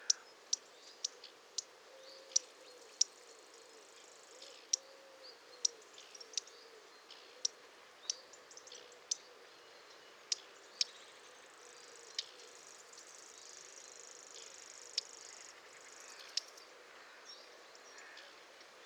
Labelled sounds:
Common Grasshopper Warbler (Locustella naevia)
- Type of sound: "pik", "tek", call, flight call
- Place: Gif-sur-Yvette, Essonne, Île-de-France, France
- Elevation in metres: 70
- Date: 2020-07-26 06:00